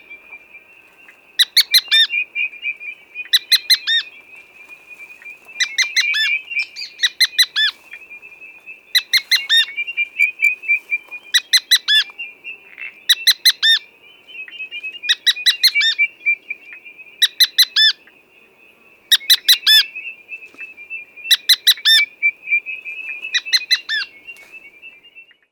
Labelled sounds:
Rusty-headed Spinetail (Synallaxis fuscorufa)
- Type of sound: song